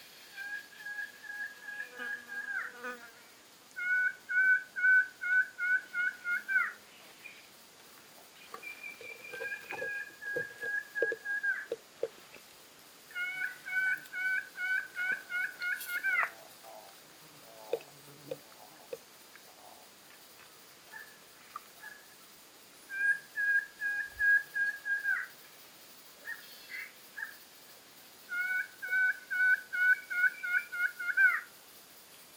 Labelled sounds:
Plain-winged Antshrike (Thamnophilus schistaceus)